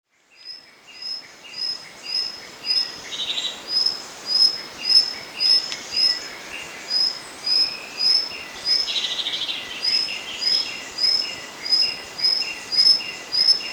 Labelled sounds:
Palawan Flycatcher (Ficedula platenae)
- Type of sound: song
- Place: Palawan, Philippines